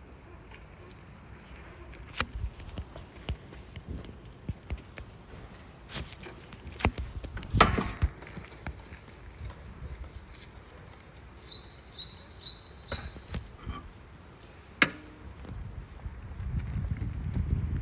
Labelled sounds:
Red-breasted Flycatcher (Ficedula parva)
- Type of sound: song